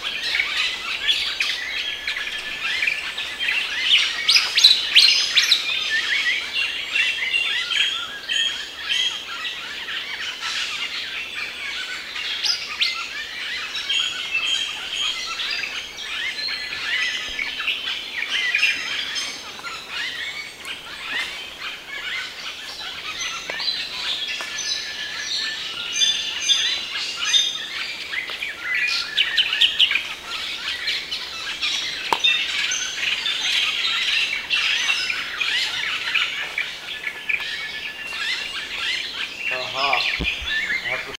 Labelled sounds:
Bronzed Drongo (Dicrurus aeneus)
- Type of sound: song